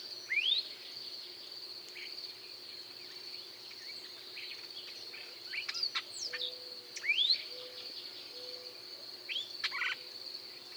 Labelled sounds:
Hooded Oriole (Icterus cucullatus)
- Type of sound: dawn song